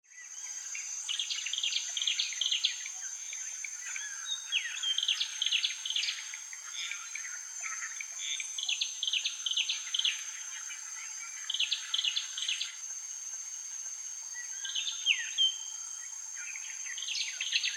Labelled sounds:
Mountain Masked Apalis (Apalis personata)
- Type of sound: song
- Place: Mubwindi trail, Ruhija, Bwindi Impenetrable Forest, Uganda
- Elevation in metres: 2200
- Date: 2015-02-27 11:42